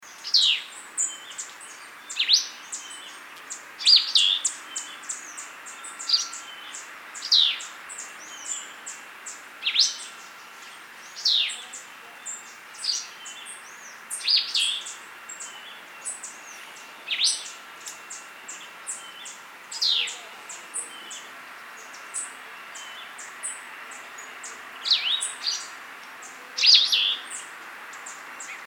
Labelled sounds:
Yellow-winged Vireo (Vireo carmioli)
- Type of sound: song
- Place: Savegre Valley, Cerro de la Muerte, San José, Costa Rica
- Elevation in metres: 2400
- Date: 2019-02-15